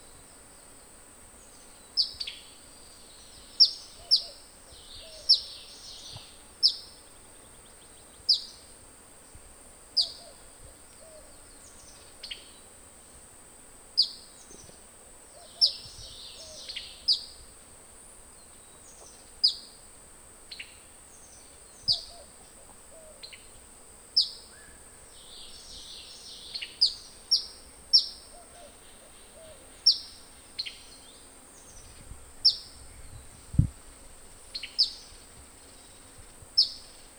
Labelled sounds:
Black Phoebe (Sayornis nigricans)
- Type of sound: call